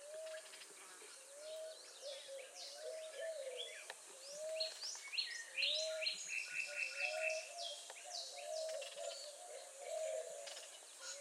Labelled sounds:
Streak-backed Oriole (Icterus pustulatus)